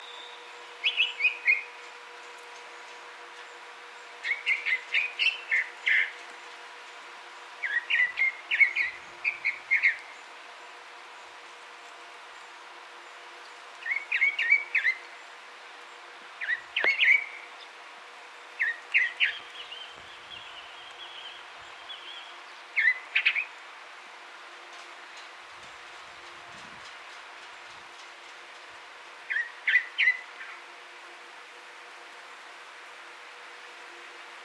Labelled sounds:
Tropical Mockingbird (Mimus gilvus)
- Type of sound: song
- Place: Kourou, Guatemala, French Guiana
- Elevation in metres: 10
- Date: 2018-11-22 13:00